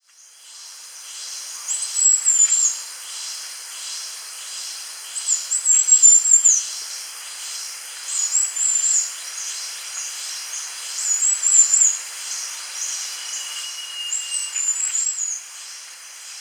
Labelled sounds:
Chestnut-crowned Warbler (Phylloscopus castaniceps)
- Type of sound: song
- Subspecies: collinsi
- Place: Doi Inthanon NP, KM42 Kew Mae Pan Area, Thailand
- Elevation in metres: 2200
- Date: 2021-03-26 16:21